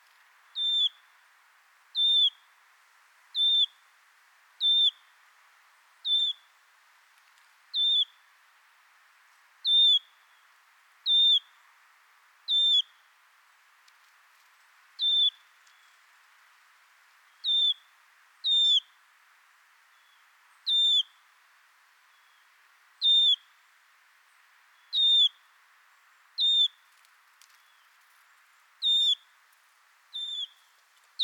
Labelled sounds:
Wood Warbler (Phylloscopus sibilatrix)
- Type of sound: call
- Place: Pilbo, Falun, Sweden
- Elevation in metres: 160
- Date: 2014-07-13 17:18
- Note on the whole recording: Continous calls from a small group of birds, 3-4, at least one juvenile with a short tail. Feeding, constantly moving around in the trees in a small grove close to a residential area. These calls have been heard for several days, for several hours per day. To verify the identification I played some Wood Warbler song, and they responded with interest. Traffic noise has been filtered